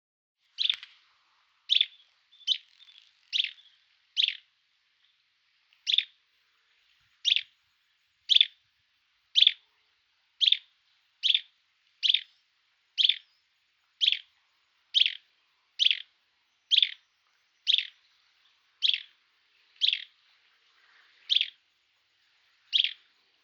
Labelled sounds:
Tawny-crowned Pygmy Tyrant (Euscarthmus meloryphus)
- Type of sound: call
- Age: adult
- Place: Reserva Ponta da Farinha, Iguaba Grande, RJ, Brazil
- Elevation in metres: 10
- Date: 2019-12-12 09:05